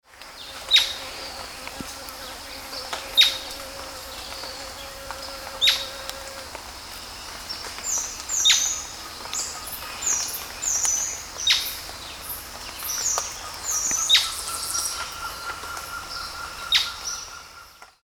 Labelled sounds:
Atlantic Royal Flycatcher (Onychorhynchus swainsoni)
- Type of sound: canto
- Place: Parque Natural Municipal do Trabiju, Brazil
- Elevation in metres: 800
- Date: 2019-11-06 15:25
- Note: Fêmea adulta